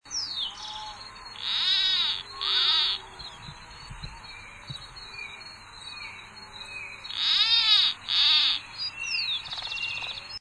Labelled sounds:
White-tipped Plantcutter (Phytotoma rutila)
- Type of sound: call, song
- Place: Arroyo Sanquilcó, west of Puán, Buenos Aires. Coordinates -38.45, -63.25, Argentina
- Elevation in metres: 240
- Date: 1992-12-12 07:30